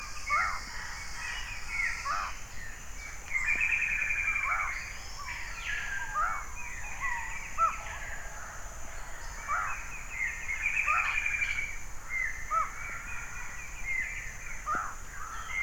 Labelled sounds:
White-shouldered Antshrike (Thamnophilus aethiops)
- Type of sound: call
- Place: Lower Rio Caura area, Bolivar, Venezuela
- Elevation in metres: 50
- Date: 1997-03-26 08:00
- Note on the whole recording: ID certainty 100%. (Archiv. tape 55 side A track 21 seq. D)